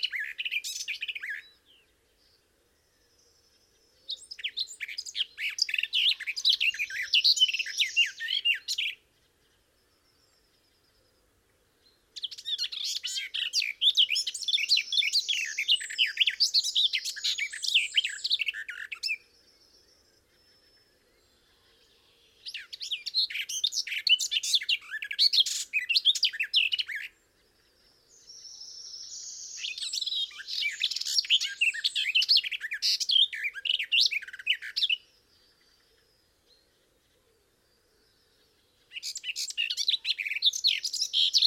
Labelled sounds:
Garden Warbler (Sylvia borin)
- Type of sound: song